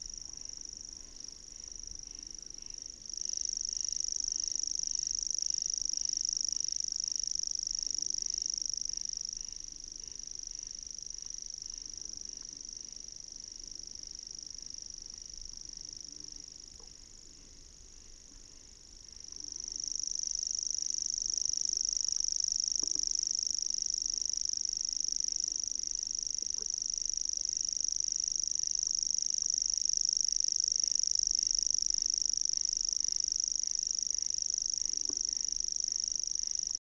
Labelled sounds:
Common Grasshopper Warbler (Locustella naevia)
- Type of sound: song